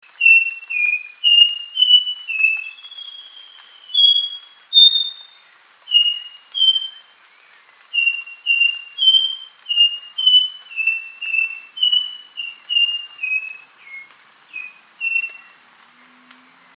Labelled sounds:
Northern Nightingale-Wren (Microcerculus philomela)
- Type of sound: song
- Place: Lake Coter Ecolodge, Costa Rica
- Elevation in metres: 600
- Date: 2006-07-07 10:00